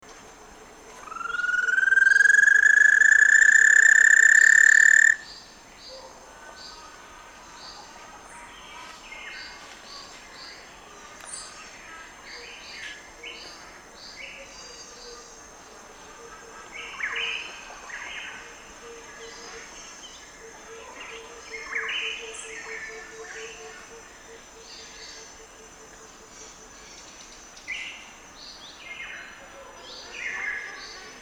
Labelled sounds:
Scaly-throated Honeyguide (Indicator variegatus)
- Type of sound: song
- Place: Wondo Genet, Ethiopia
- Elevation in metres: 1900
- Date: 2014-12-30 09:00
- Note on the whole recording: song in response to playback from a bird perched at mid-height in tall humid forest